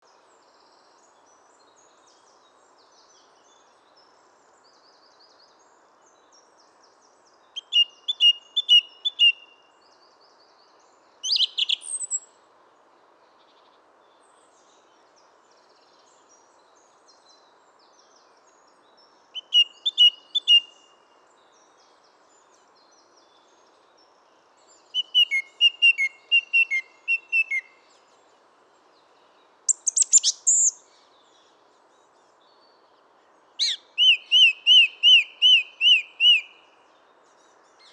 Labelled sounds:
Song Thrush (Turdus philomelos)
- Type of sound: song
- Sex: male
- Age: adult
- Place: Bois de Vincennes, Paris, Île-de-France, France
- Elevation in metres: 60
- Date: 2020-03-08 08:30
- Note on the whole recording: distant 12 meters